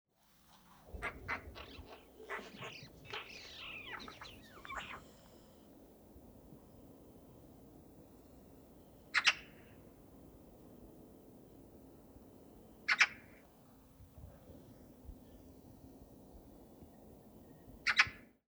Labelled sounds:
Eurasian Magpie (Pica pica)
- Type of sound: call, song
- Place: Høsbjør, Ringsaker, County of Hedmark, Norway
- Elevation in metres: 150
- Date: 2019-01-12 13:10